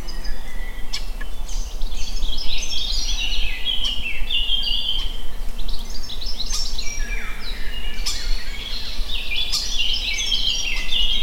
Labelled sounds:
Eurasian Golden Oriole (Oriolus oriolus)